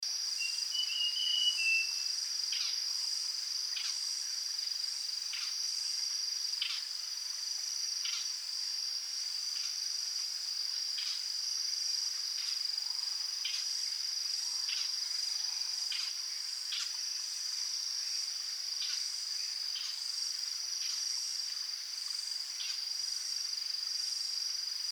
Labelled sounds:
Rusty Mouse-warbler (Origma murina)
- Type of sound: alarm call, song
- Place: Tanah Rubu, Manokwari Regency, West Papua, Indonesia
- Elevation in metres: 1700
- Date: 2018-11-28 08:52